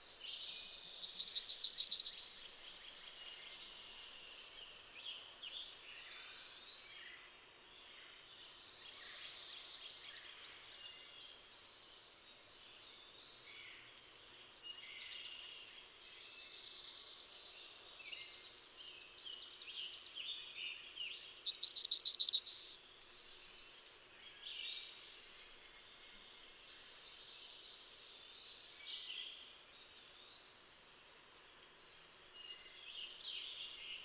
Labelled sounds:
Black-throated Blue Warbler (Setophaga caerulescens)
- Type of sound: song